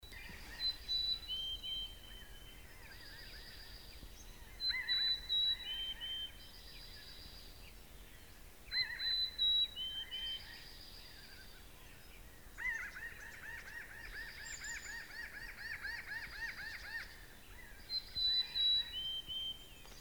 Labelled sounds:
Mountain Chickadee (Poecile gambeli)
- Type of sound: song
- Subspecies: atratus
- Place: Mexico La Corona Arriba, Sierra San Pedro Martir, Baja California, Mexico
- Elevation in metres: 2400
- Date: 2006-05-10 05:20